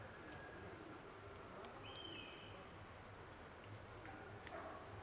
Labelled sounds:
Grey-lined Hawk (Buteo nitidus)
- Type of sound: call
- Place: Colosó, Sucre, Colombia
- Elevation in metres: 130
- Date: 2017-02-15 17:30